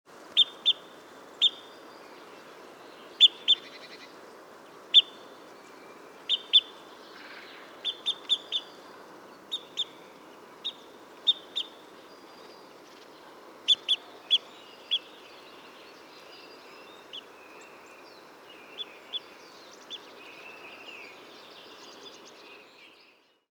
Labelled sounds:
Parrot Crossbill (Loxia pytyopsittacus)
- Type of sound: flight call
- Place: Källedalen, Fröstorp, Tibro, Västergötland, Sweden
- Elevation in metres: 140
- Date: 2014-03-22 12:27